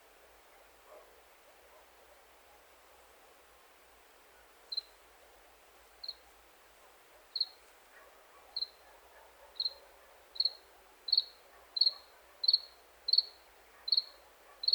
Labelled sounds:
Bluethroat (Luscinia svecica)
- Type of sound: song